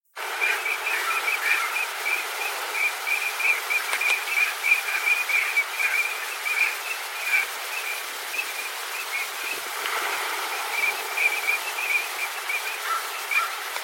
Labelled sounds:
Green-winged Teal (Anas carolinensis)
- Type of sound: call
- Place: River Reservoir, Apache-Sitgreaves National Forest, Greer, Apache County, Arizona, United States
- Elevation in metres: 2500
- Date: 2015-02-09 13:00